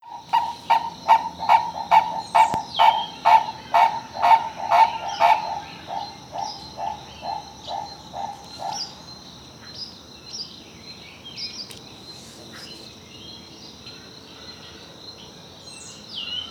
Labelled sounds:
Purple-crested Turaco (Gallirex porphyreolophus)
- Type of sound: call
- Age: adult
- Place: Durban Metro (near Gillitts), Durban Metro, KwaZulu-Natal, South Africa
- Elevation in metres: 600
- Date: 2020-11-06 16:00
- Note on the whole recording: Two birds calling, one close and one somewhat further away. Recorded in suburbia so continuous traffic noise in the background. Recording is raw - no processing applied